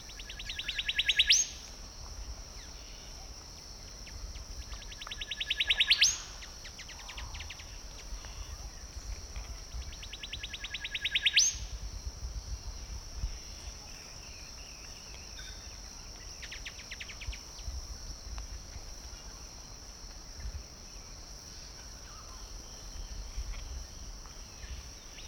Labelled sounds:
White-bellied Whistler (Pachycephala leucogastra)
- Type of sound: song